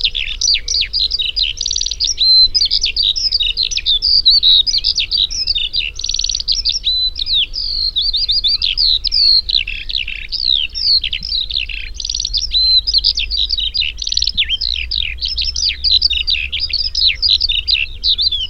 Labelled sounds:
Eurasian Skylark (Alauda arvensis)
- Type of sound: song